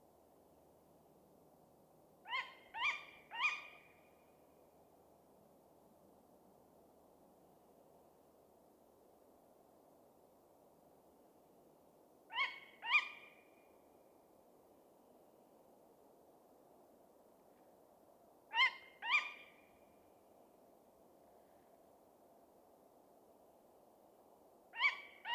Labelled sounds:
Tawny Owl (Strix aluco)
- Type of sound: call